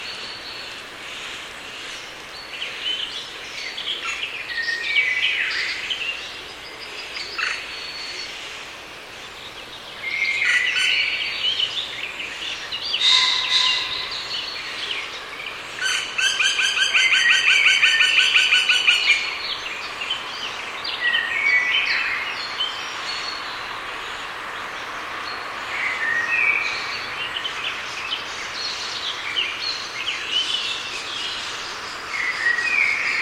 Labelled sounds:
Black Woodpecker (Dryocopus martius)
- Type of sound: song
- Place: Hjälstaviken, Uppsala län, Sweden
- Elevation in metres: 20
- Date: 2016-05-20 07:00
- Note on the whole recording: Green or black woodpecker (Picus viridis/Dryocopus martius)? Female black woodpecker? "Laughter" type call. Bird seen, but not well enough for visual identification. This recording is member of a set of recordings all made the same morning in the same decidious forest in farmland, but It could still potentially be several individuals potentially belonging to different species. Other members of the same set are XC346481, XC346483 and XC346484